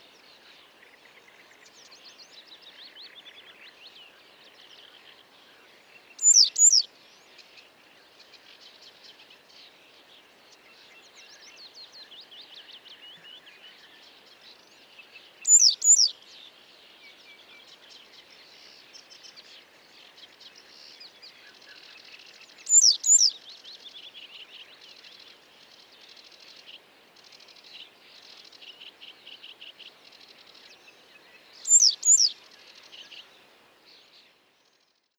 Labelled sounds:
Citrine Wagtail (Motacilla citreola)
- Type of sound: song